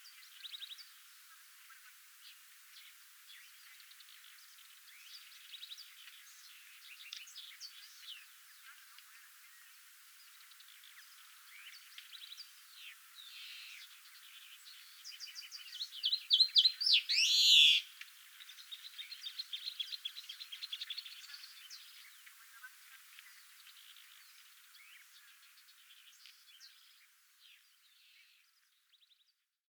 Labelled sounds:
Long-tailed Meadowlark (Leistes loyca)